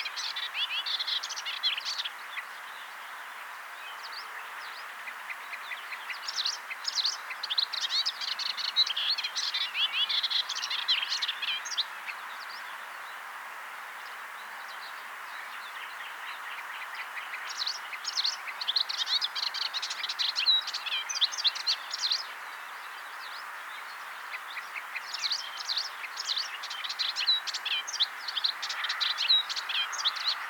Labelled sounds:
Melodious Warbler (Hippolais polyglotta)
- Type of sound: song